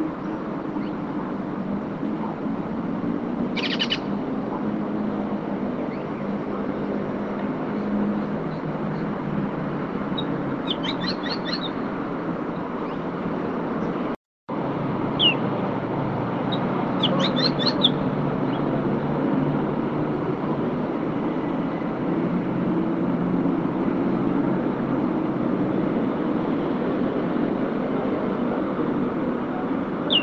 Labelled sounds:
Carib Grackle (Quiscalus lugubris)